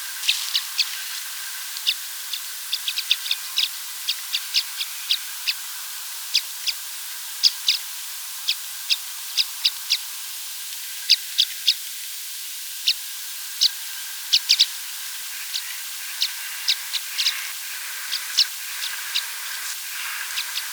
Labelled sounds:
Blyth's Pipit (Anthus godlewskii)
- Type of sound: call
- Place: Baikal Ringing Station, Tankhoy, Irkutsk, Russian Federation
- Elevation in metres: 440
- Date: 2018-05-15 18:54